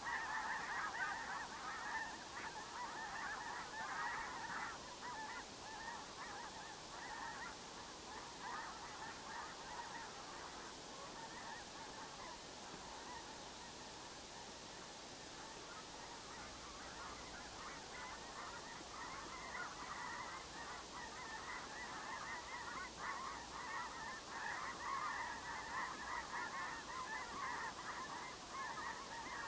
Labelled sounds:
Snow Goose (Anser caerulescens)
- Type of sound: call